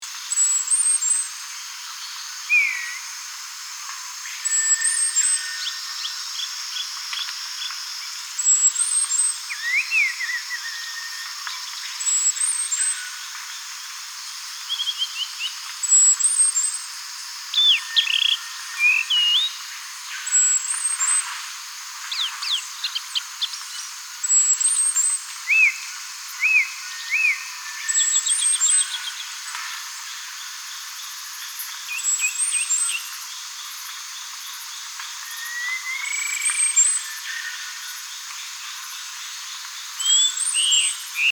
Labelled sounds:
White-bellied Dacnis (Dacnis albiventris)
- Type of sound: song
- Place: Yasuní Research Station, Parque Nacional Yasuní, Orellana, Ecuador
- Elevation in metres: 280
- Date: 2008-01-06 8:45
- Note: a longer cut from the same male